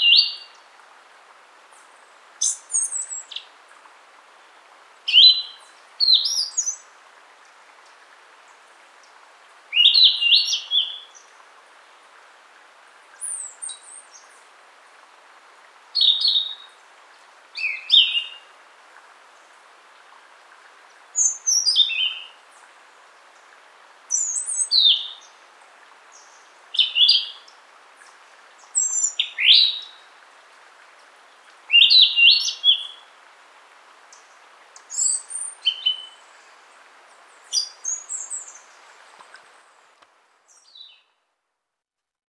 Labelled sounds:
Pale-eyed Thrush (Turdus leucops)
- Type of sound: song